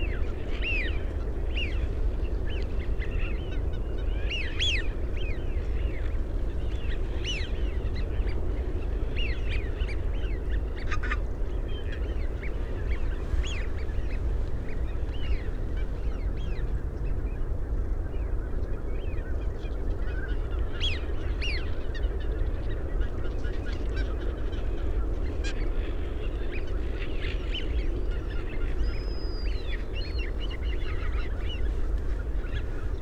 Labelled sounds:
Eurasian Wigeon (Mareca penelope)
- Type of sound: song
- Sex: male
- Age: adult
- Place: Uitkerkse polders, West-Vlaanderen, Belgium
- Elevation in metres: 0
- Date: 2023-02-04 11:30